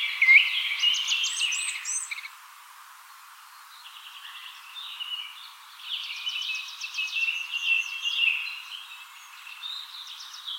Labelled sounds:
Song Thrush (Turdus philomelos)
- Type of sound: song